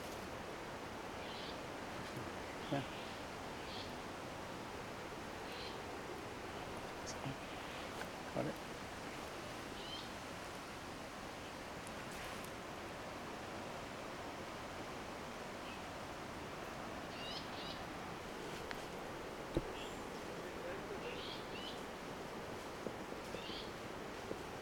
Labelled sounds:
Vanikoro White-eye (Zosterops gibbsi)
- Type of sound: call